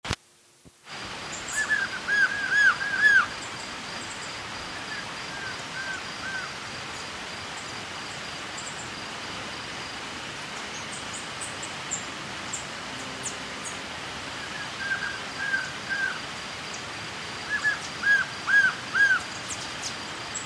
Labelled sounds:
Collared Trogon (Trogon collaris)
- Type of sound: song
- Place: RNA Arrierito Antioqueño, Anorí, Antioquia, Colombia
- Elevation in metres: 1600
- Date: 2007-06-09
- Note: loudest calls are from male